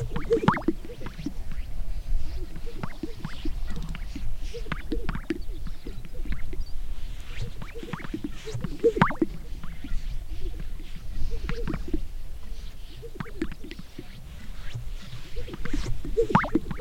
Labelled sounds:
Sage Grouse (Centrocercus urophasianus)
- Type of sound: song